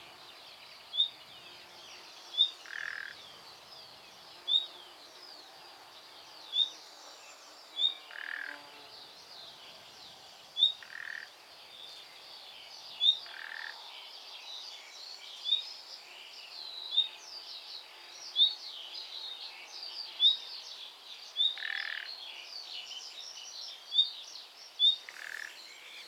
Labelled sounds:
Common Nightingale (Luscinia megarhynchos)
- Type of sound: call
- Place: Garlitz, Weg zum Beobachtungsturm Buckow, Germany
- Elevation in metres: 30
- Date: 2023-05-24 12:11